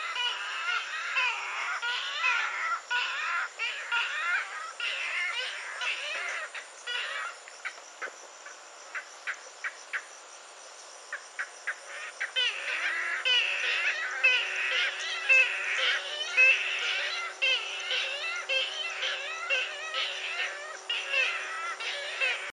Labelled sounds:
Isabelline Bush-hen (Amaurornis isabellina)
- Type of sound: call